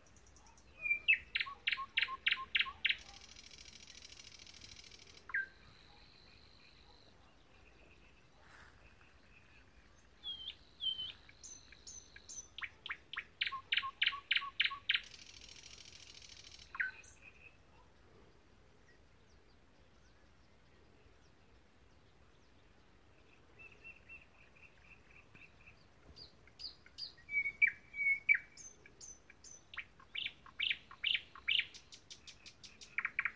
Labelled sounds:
Thrush Nightingale (Luscinia luscinia)
- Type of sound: song